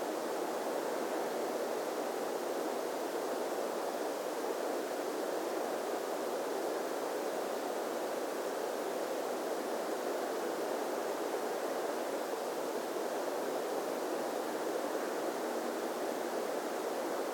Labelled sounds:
Long-eared Owl (Asio otus)
- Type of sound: song